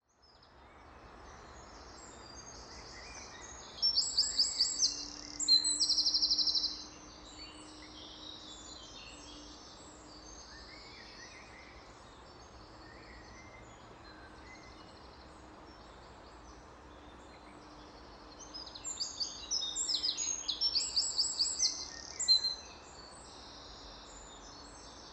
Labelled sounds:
Eurasian Wren (Troglodytes troglodytes)
- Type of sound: song
- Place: Genneper Parken, Eindhoven, Noord-Brabant, Netherlands
- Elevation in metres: 20
- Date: 2018-08-18 07:39